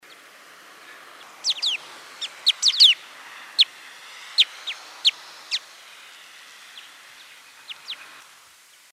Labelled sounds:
Bolivian Blackbird (Oreopsar bolivianus)
- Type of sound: flight call
- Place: Lampaya, Cochabamba, Bolivia
- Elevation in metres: 3080
- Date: 2021-02-24 15:40
- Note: DCB 829-16